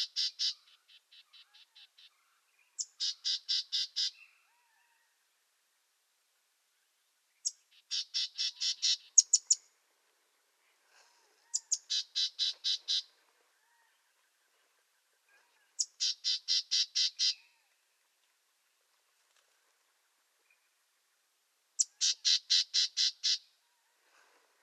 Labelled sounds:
Black-tailed Gnatcatcher (Polioptila melanura)